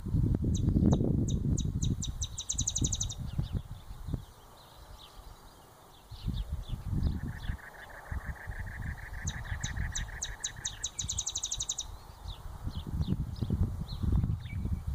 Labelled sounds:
Rufous-winged Sparrow (Peucaea carpalis)
- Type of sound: song
- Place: Hereford, Cochise County, Arizona, United States
- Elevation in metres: 1400
- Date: 2016-02-21 11:30